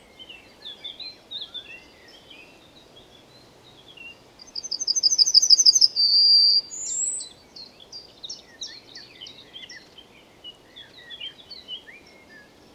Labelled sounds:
Yellowhammer (Emberiza citrinella)
- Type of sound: song